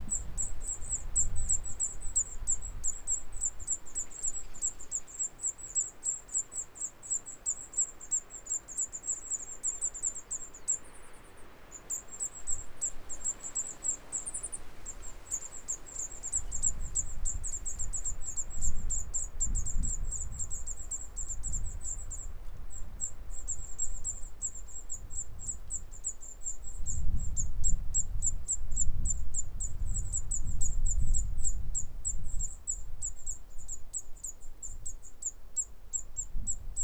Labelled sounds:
Goldcrest (Regulus regulus)
- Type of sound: call
- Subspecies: inermis
- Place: Caldeira de Guilherme Moniz, Angra do Heroísmo, Azores, Portugal
- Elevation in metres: 480
- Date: 2022-10-27 18:25